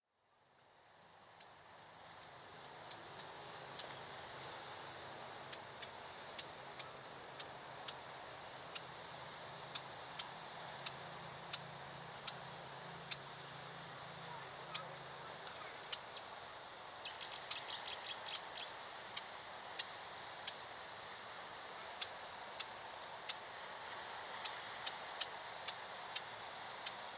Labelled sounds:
Moustached Warbler (Acrocephalus melanopogon)
- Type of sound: call
- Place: Sentina Natural Regional Reserve, San Benedetto del Tronto, AP, Italy
- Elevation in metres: 0
- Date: 2018-11-11 16:30